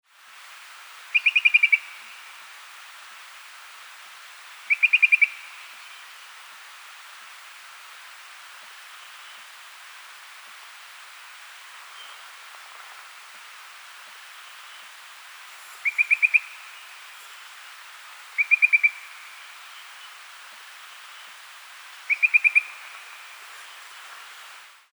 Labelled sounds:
Western Tinkerbird (Pogoniulus coryphaea)
- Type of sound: song
- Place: Mgahinga National Park, Kisoro, Uganda
- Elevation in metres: 2400
- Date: 2015-02-24 07:59
- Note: Same individual as in XC233086. Habitat: secondary growth forest